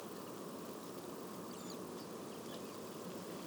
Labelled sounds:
Red-throated Pipit (Anthus cervinus)
- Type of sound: flight call
- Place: Schaijk, Landerd, Noord-Brabant, Netherlands
- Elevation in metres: 20
- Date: 2022-10-10 11:13